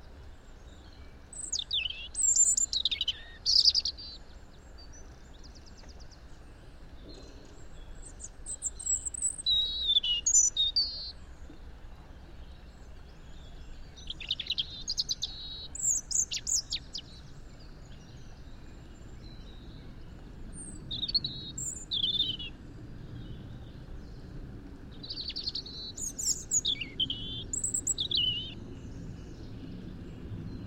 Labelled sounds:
European Robin (Erithacus rubecula)
- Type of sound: song